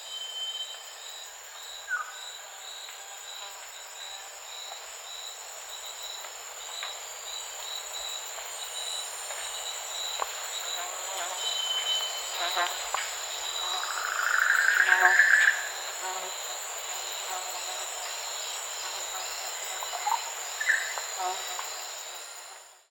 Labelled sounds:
Scarlet-rumped Cacique (Cacicus microrhynchus)
- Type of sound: song